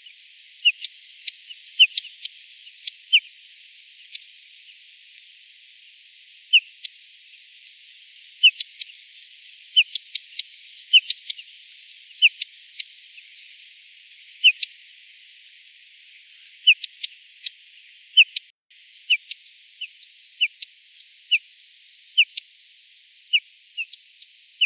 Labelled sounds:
Whinchat (Saxicola rubetra)
- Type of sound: call